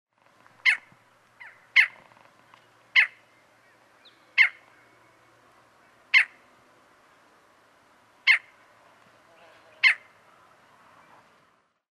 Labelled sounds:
Black-throated Barbet (Tricholaema melanocephala)
- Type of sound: call
- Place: South of Yabello, Ethiopia
- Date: 2015-12-15 16:30